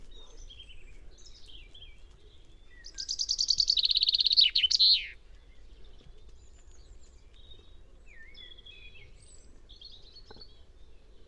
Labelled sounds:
Common Chaffinch (Fringilla coelebs)
- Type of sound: song
- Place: Carnakill Point, Westmeath, County Westmeath, Ireland
- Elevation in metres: 50
- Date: 2022-05-28 20:00